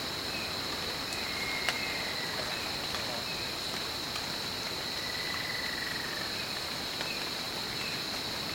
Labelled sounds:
Spot-backed Antwren (Herpsilochmus dorsimaculatus)
- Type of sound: song
- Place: PSF24, Colombia
- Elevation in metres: 220
- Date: 2019-08-15 10:35